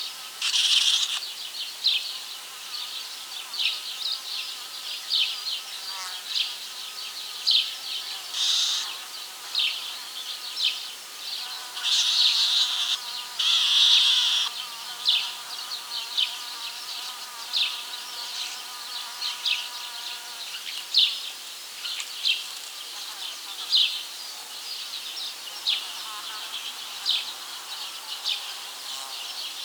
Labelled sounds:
Woodchat Shrike (Lanius senator)
- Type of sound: alarm call, call, excitement calls
- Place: Aljarafe (near Aznalcázar), Sevilla, Andalucía, Spain
- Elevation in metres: 10
- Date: 2018-05-27 09:30